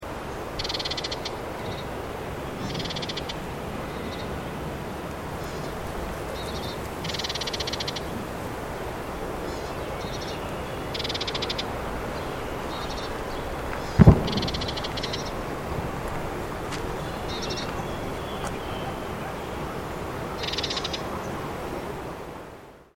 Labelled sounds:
Melodious Warbler (Hippolais polyglotta)
- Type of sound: alarm call, begging call, call
- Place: Enseada de Espiñeiro, Arousa, Pontevedra, Galicia, Spain
- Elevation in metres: 0
- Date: 2021-07-17 09:00